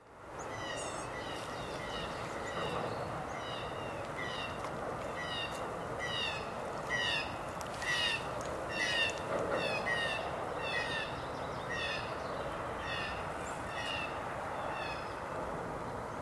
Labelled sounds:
Blue Jay (Cyanocitta cristata)
- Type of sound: song
- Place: Peterborough, Peterborough County, Ontario, Canada
- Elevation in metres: 220
- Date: 2015-05-04 18:00